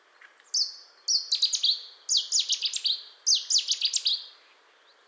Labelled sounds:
Cetti's Warbler (Cettia cetti)
- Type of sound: song
- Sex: male
- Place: Pecq, Hainaut, Wallonie, Belgium
- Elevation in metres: 10
- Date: 2021-04-02 09:55
- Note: Same bird as XC635613